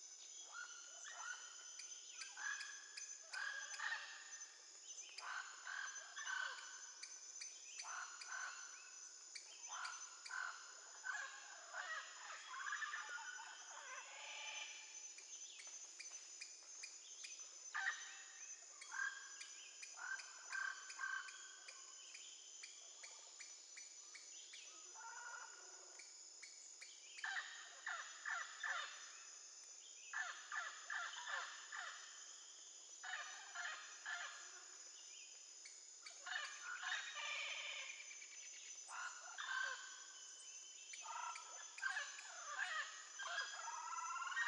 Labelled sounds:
Southern Mealy Amazon (Amazona farinosa)